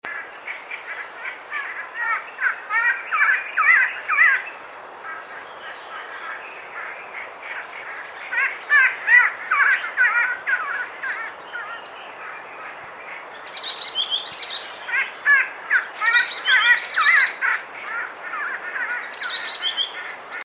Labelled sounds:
Yellow-bellied Greenbul (Chlorocichla flaviventris)
- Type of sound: call
- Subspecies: flaviventris
- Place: Namibia Popa Falls, Namibia
- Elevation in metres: 1000
- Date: 2009-11-22 7:50